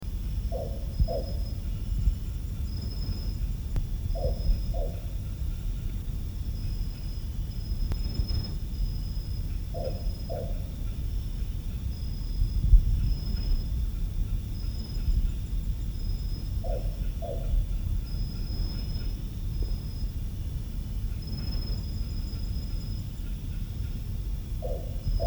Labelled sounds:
Halmahera Boobook (Ninox hypogramma)
- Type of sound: song
- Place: Kali Batu Putih, Halmahera, Indonesia
- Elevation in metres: 70